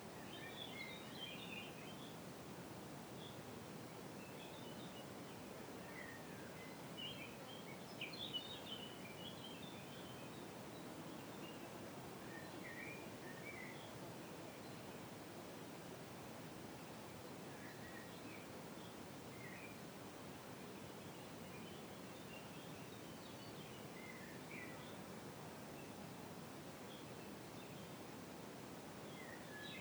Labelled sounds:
Eurasian Blackcap (Sylvia atricapilla)